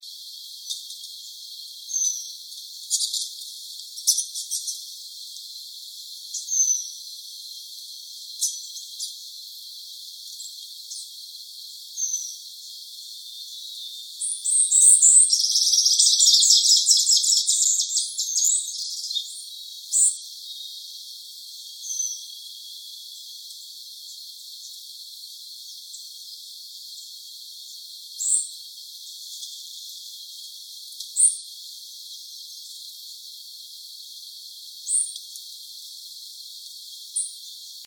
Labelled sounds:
Yellow-headed Brushfinch (Atlapetes flaviceps)
- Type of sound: Song
- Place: Colombia Ibague (Clarita Botero), Colombia
- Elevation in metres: 1600
- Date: 2008-11-14 08:00